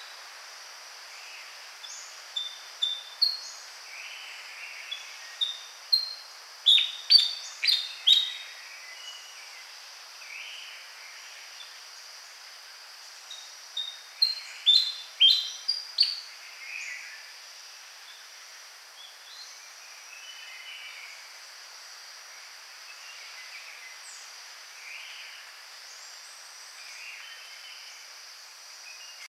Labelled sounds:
Philippine Pied Fantail (Rhipidura nigritorquis)
- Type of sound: song